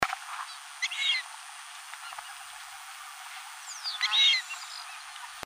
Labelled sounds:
Fulvous Whistling Duck (Dendrocygna bicolor)
- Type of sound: flight call
- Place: Piracicaba, São Paulo, Brazil
- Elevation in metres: 460
- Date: 2013-02-22 11:00